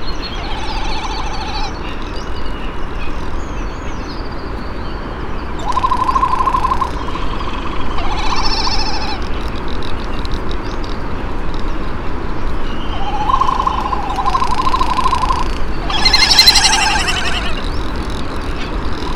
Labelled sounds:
Great Frigatebird (Fregata minor)